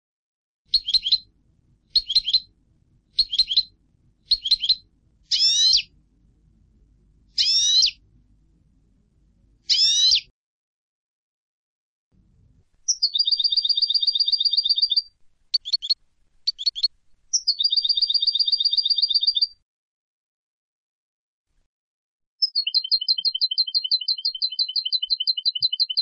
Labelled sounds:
European Goldfinch (Carduelis carduelis)
- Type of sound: song
- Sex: male
- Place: İstanbul - Sarıyer - Emirgan İstinye, Turkey
- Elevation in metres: 80
- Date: 2017-03-07 11:00